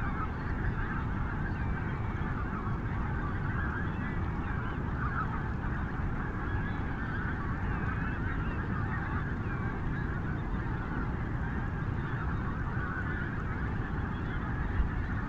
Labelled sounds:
Pink-footed Goose (Anser brachyrhynchus)